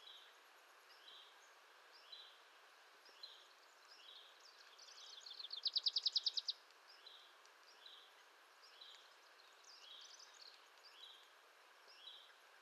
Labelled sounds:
Eared Quetzal (Euptilotis neoxenus)